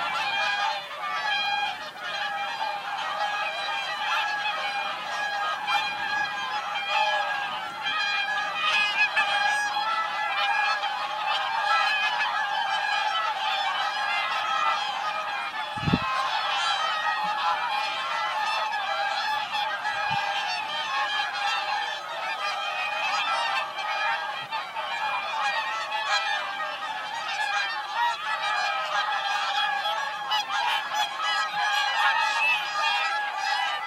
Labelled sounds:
Whooper Swan (Cygnus cygnus)